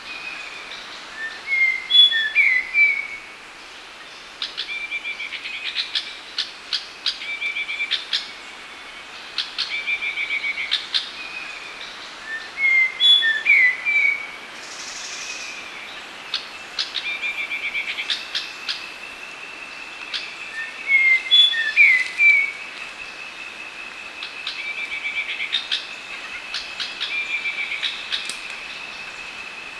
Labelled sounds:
Red-crowned Ant Tanager (Habia rubica)
- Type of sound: call, song, subsong
- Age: adult
- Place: Monte Alto, Departamento de Pando, Bolivia
- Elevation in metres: 280
- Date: 2022-09-23 07:07
- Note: Used their own song / call XC760642 playback to ID the birds. High, selective logged terra firme forest